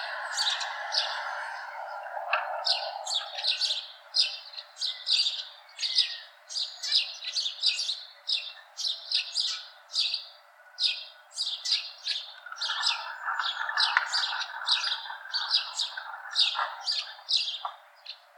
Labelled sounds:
Eurasian Tree Sparrow (Passer montanus)
- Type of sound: song